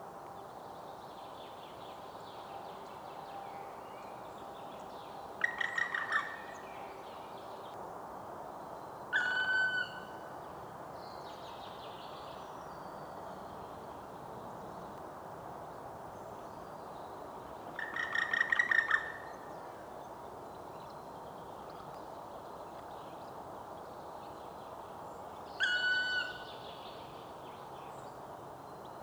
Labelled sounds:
Black Woodpecker (Dryocopus martius)